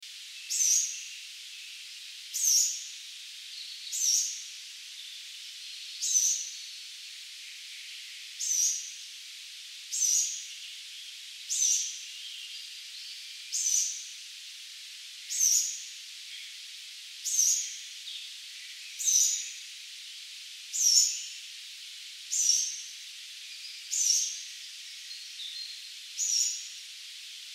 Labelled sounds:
Tawny Owl (Strix aluco)
- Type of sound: call
- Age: juvenile
- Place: Wilhelmshaven, Niedersachsen, Rüstringer Stadtpark, Germany
- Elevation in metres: 10
- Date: 2014-06-10 22:15
- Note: City Park, juvenile, top of tree, in a damp deciduous wood